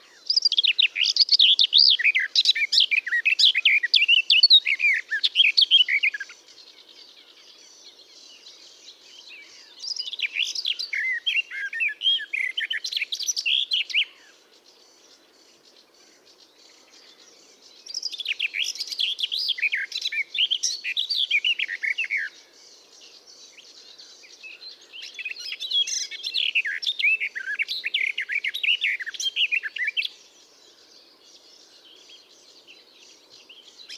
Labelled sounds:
Garden Warbler (Sylvia borin)
- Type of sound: song